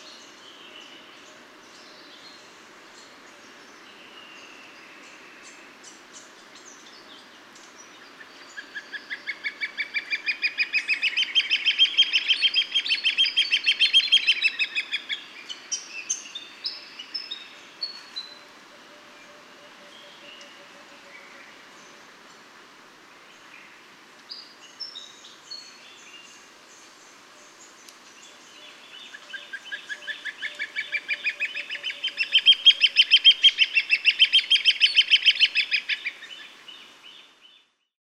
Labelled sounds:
Crowned Hornbill (Lophoceros alboterminatus)
- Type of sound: call